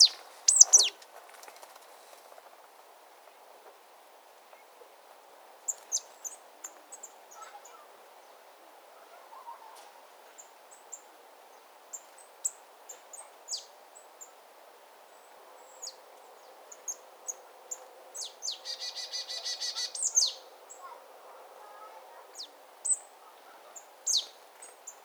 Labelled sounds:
Marsh Tit (Poecile palustris)
- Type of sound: call